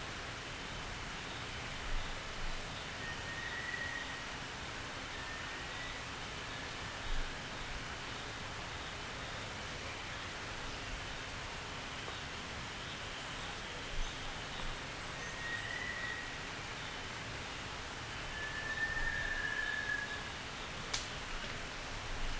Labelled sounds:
Little Tinamou (Crypturellus soui)
- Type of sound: song